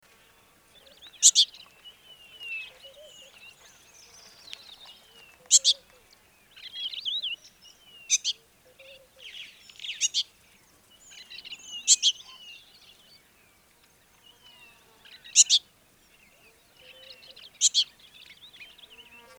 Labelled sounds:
African Grey Flycatcher (Melaenornis microrhynchus)
- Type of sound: call
- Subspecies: pumilus
- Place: Awash National Park, Ethiopia
- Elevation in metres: 1000
- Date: 2014-12-25 09:00
- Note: calls from a single bird perched at eye level in a fairly tall tree in open thornscrub